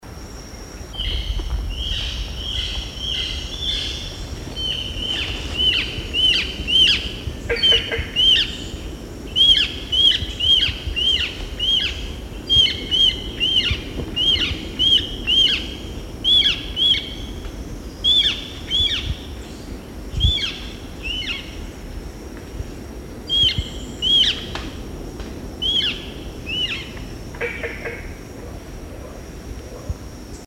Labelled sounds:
Song Parrot (Geoffroyus heteroclitus)
- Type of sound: call
- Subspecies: heteroclitus
- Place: Tawaitara 3 km E Kirakira, Makira, Solomon Islands
- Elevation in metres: 20
- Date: 2006-11-24 06:15
- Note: Seen poorly. Tape ref. B 156-161